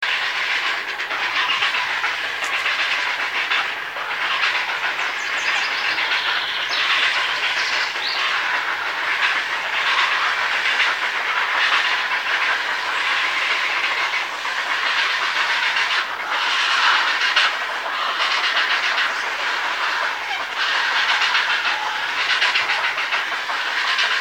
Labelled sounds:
Grey Heron (Ardea cinerea)
- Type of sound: call
- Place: Grünsink (near Hofstetten), Landsberg am Lech, Oberbayern, Bayern, Germany
- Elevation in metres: 650
- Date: 2015-06-21 19:32
- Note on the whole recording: Same scenario as in XC261369, one week later. While recording I stood in the midst of a circle of nests (probably four) high above in the pines. The young herons have grown up and this crescendo is the climax of their voice forces